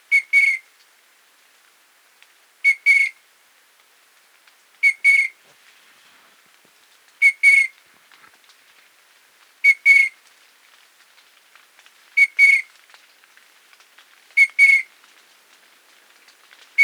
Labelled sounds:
Equatorial Antpitta (Grallaria saturata)
- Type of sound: song